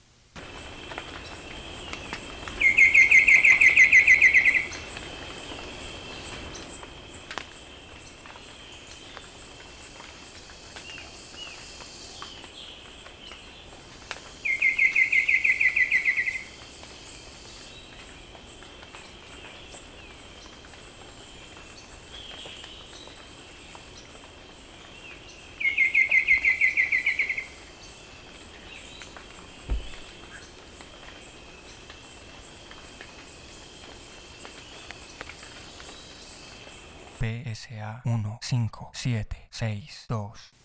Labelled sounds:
Bicolored Antvireo (Dysithamnus occidentalis)
- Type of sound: song
- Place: Apía, Risaralda, Colombia
- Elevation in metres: 2200